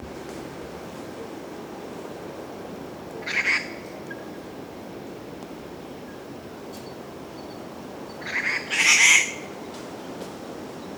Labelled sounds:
Grey Treepie (Dendrocitta formosae)
- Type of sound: song
- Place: Longteng Bridge, Sanyi Township, Miaoli County, Taiwan
- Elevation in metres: 280
- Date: 2018-03-22 16:53
- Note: Tascam DR100 MKIII + Rode NTG3. About 5-10m away